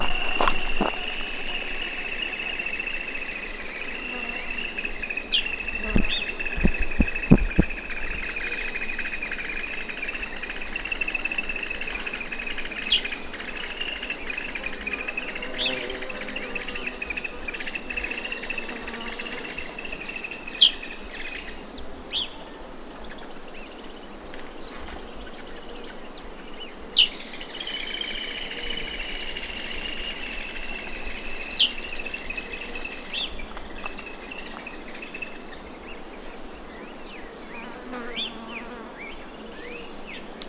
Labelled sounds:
Russet-crowned Crake (Rufirallus viridis)
- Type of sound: song
- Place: Pucapamba (near La Balza), Chinchipe, Zamora Chinchipe, Ecuador
- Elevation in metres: 950
- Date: 2021-11-20 09:00